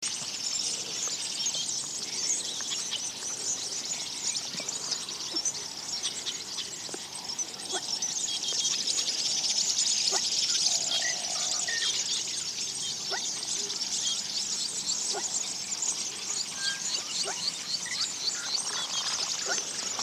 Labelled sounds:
Southern Red Bishop (Euplectes orix)
- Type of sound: call
- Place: Benfontijn Gamereserve, Lejweleputswa, Free State, South Africa
- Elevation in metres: 1200
- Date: 2013-01-10
- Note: Large group in a reed bed